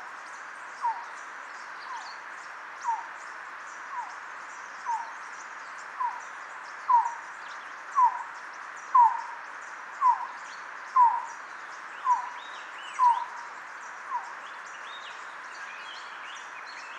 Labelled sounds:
Resplendent Quetzal (Pharomachrus mocinno)
- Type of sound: song